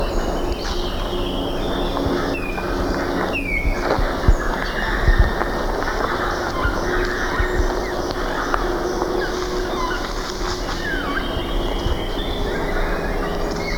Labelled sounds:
Chestnut-backed Antbird (Poliocrania exsul)
- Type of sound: song
- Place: Carara NP, Puntarenas Prov., Costa Rica
- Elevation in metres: 260
- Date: 1996-03-04